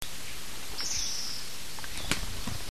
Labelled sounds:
Yellow-bellied Chat-Tyrant (Silvicultrix diadema)
- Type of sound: song
- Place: Lepipuerto, Serrania de los Yariguies, Colombia
- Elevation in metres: 2900